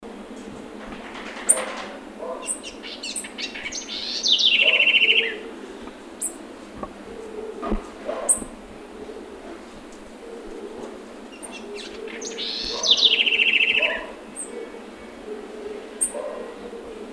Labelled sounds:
House Wren (Troglodytes aedon)
- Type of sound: call, song
- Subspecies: musculus
- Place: Interlagos, São Paulo, Brazil
- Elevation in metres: 800
- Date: 2010-09-01 11:00